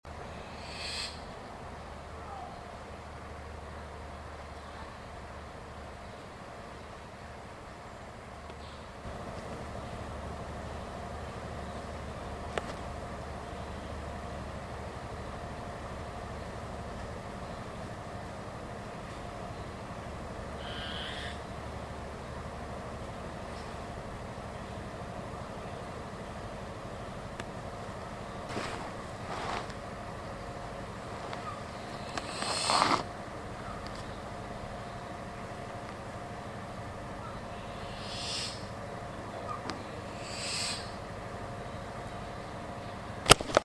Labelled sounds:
Shining Flycatcher (Myiagra alecto)
- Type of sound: call
- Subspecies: chalybeocephala
- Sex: female, male
- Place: Walindi, West New Britain Province, Papua New Guinea
- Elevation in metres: 20
- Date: 2014-08-02 10:00
- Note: Male call first, then female then male before female again, in Casuarinas by saline creek